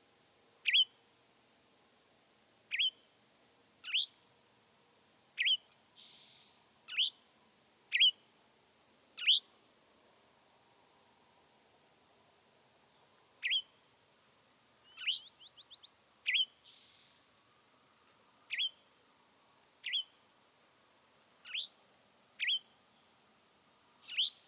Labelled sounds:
Grey Vireo (Vireo vicinior)